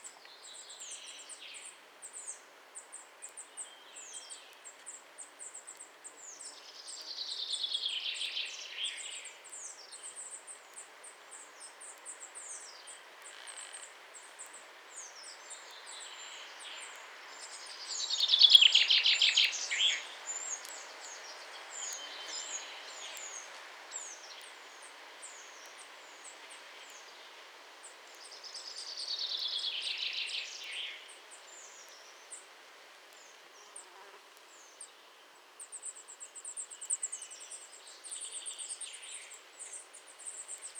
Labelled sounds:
Goldcrest (Regulus regulus)
- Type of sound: begging call